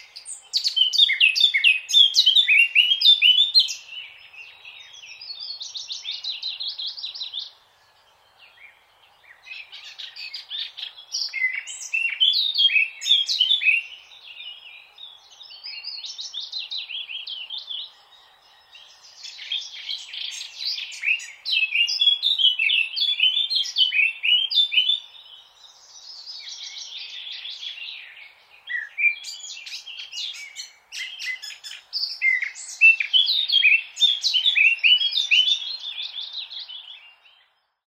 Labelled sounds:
Eurasian Blackcap (Sylvia atricapilla)
- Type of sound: song